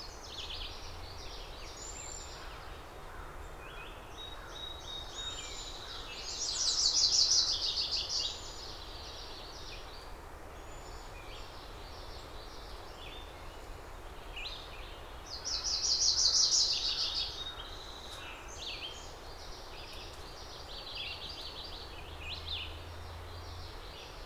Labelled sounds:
MacGillivray's Warbler (Geothlypis tolmiei)
- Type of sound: song